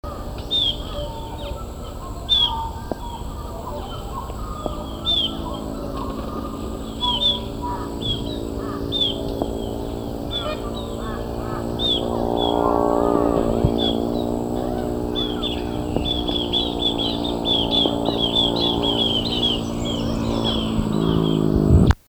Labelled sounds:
Biak White-eye (Zosterops mysorensis)
- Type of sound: song
- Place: Wirmaker, Biak, Papua, Indonesia
- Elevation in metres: 90
- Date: 2007-04-26 10:00